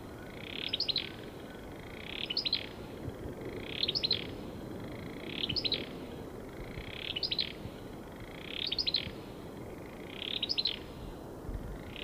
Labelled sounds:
Tawny-crowned Pygmy Tyrant (Euscarthmus meloryphus)
- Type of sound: song